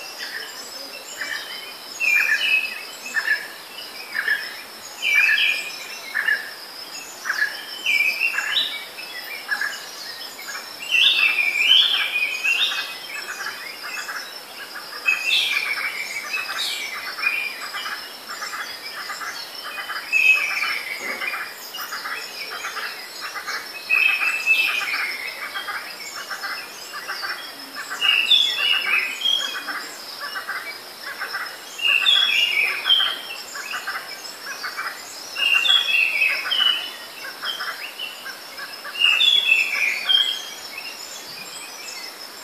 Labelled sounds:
Red Spurfowl (Galloperdix spadicea)
- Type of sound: call
- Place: Aralam WLS, Kannur, Kerala, India
- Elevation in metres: 70
- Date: 2015-03-14 06:30